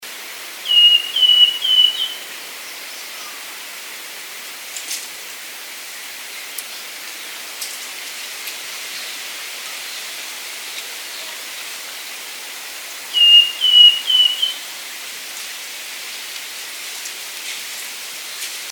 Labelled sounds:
Recurve-billed Bushbird (Clytoctantes alixii)
- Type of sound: song
- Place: RNA Hormiguero de Torcoroma, Ocaña, Norte de Santander, Colombia
- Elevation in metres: 1670
- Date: 2007-02-07 16:55